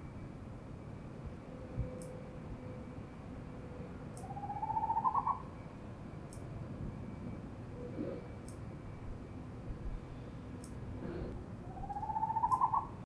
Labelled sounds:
Tropical Screech Owl (Megascops choliba)
- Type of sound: song